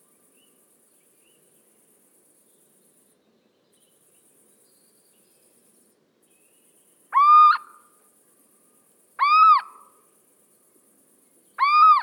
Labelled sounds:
Little Owl (Athene noctua)
- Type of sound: song